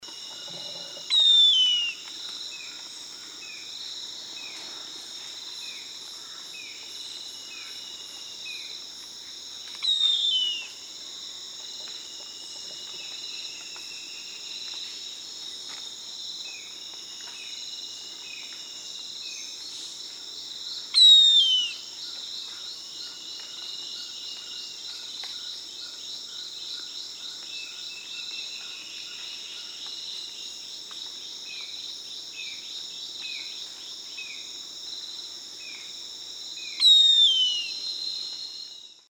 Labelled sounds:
White-browed Hawk (Leucopternis kuhli)
- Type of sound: call
- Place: Parque Nacional da Amazônia, Brazil
- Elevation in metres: 50
- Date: 2000-09-07 08:08
- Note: Terra firme forest. In canopy. Not seen